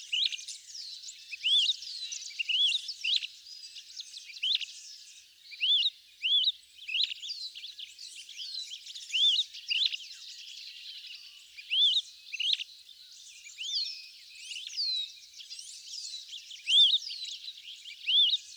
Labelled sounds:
Pileated Flycatcher (Xenotriccus mexicanus)
- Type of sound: dawn song